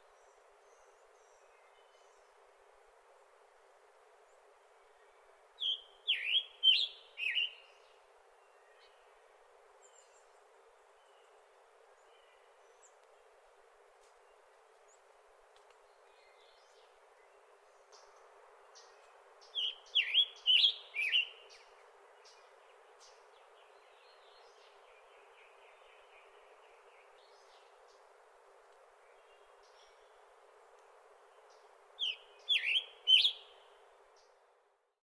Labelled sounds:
Scarlet Tanager (Piranga olivacea)
- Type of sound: song